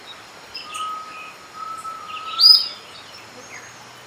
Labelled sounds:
Undulated Tinamou (Crypturellus undulatus)
- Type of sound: song
- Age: adult
- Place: Aparecida de Goiânia, Goiás - Serra das areias, Brazil
- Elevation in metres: 1000
- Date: 2020-12-04 6:15